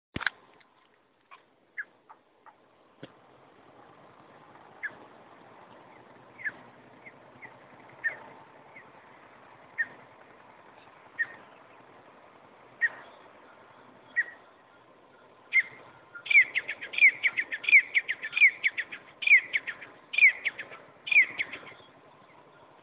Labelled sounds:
Grey Francolin (Ortygornis pondicerianus)
- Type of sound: call
- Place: India Rajkot, India